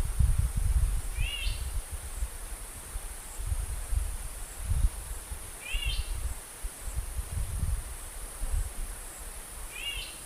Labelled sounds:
Grey-eyed Bulbul (Iole propinqua)
- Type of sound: call